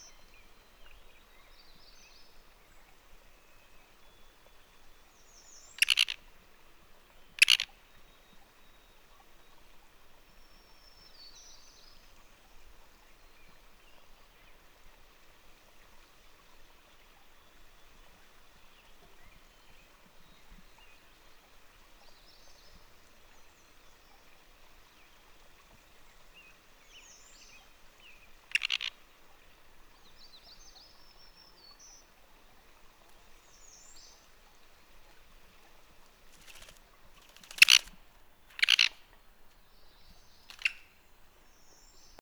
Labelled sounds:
Black-backed Woodpecker (Picoides arcticus)
- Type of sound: call